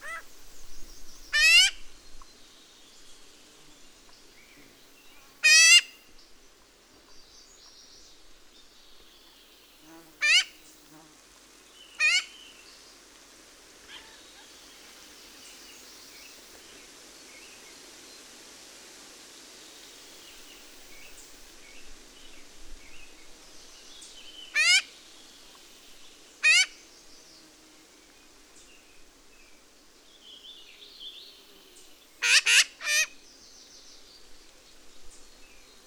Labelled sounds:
Black-billed Magpie (Pica hudsonia)
- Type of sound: call